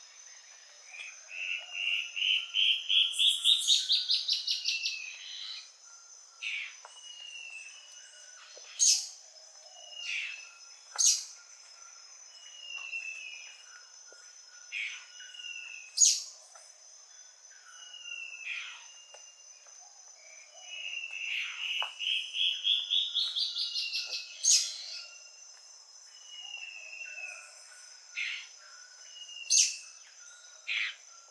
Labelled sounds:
Dusky-throated Antshrike (Thamnomanes ardesiacus)
- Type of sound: call, song
- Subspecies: ardesiacus
- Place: San Jose de Payamino (near San José de Payamino), Cantón de Loreto, Orellana, Ecuador
- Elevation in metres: 320
- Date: 2023-08-30 07:00
- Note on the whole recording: song, plus 2 kinds of calls: 1 growling/guttural and 1 high-pitched/sharp